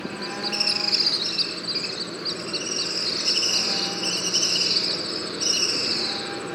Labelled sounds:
House Swift (Apus nipalensis)
- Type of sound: call
- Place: Jiji Wuchang Temple, Taiwan
- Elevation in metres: 240
- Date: 2020-10-20 17:30